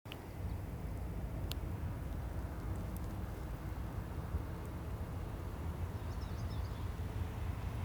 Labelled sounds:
European Robin (Erithacus rubecula)
- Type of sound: call
- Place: Knokke-Heist, West-Vlaanderen, Vlaanderen, Belgium
- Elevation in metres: 0
- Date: 2016-10-30 09:00
- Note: call at 0:05 , coming from a sea bucktorn bush, called about 4 times, didn't see the bird